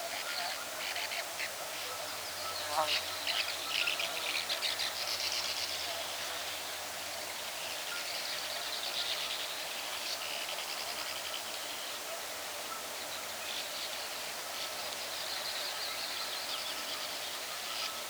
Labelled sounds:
Sand Martin (Riparia riparia)